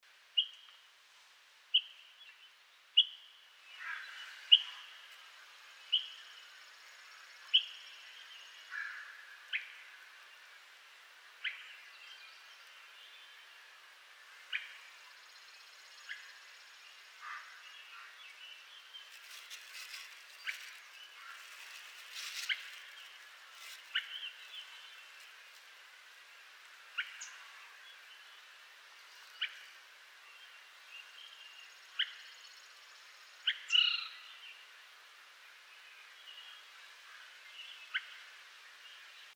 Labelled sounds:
Swainson's Thrush (Catharus ustulatus)
- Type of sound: call
- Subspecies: swainsoni
- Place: Meziadin Lake Provincial Park, British Columbia, Canada
- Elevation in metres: 260
- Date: 2014-06-24 20:33
- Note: three types of call